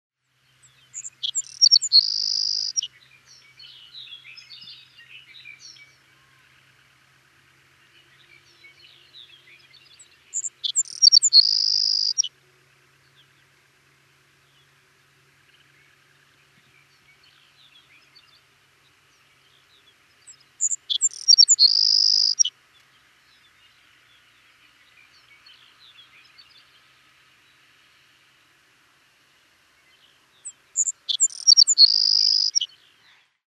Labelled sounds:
Savannah Sparrow (Passerculus sandwichensis)
- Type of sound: song
- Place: Barrow, North Slope, Alaska, United States
- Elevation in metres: 0
- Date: 2016-06-11 18:00